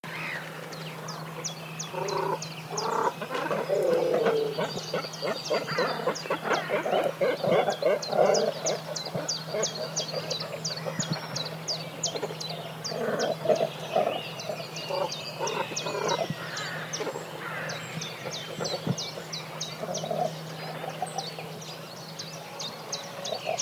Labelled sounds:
Great Cormorant (Phalacrocorax carbo)
- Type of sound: call
- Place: Gampelen, Erlach District, Canton of Bern, Switzerland
- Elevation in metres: 460
- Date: 2016-03-26 08:30